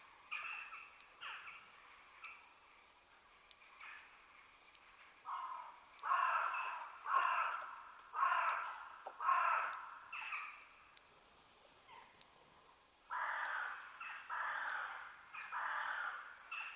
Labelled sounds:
Great Spotted Woodpecker (Dendrocopos major)